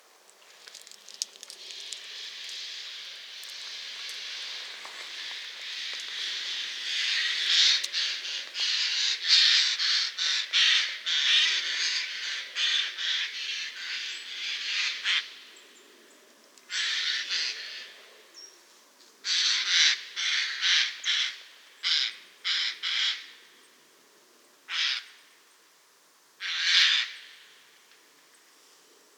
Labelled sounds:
Eurasian Jay (Garrulus glandarius)
- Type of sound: call, interaction call
- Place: Gambaiseuil, Yvelines, Île-de-France, France
- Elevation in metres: 150
- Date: 2019-12-28 09:00